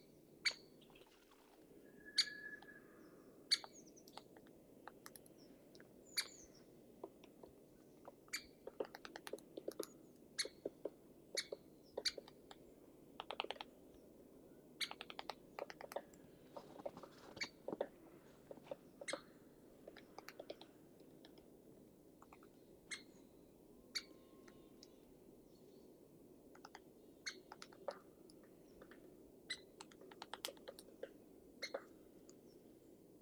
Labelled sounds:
Eurasian Three-toed Woodpecker (Picoides tridactylus)
- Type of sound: call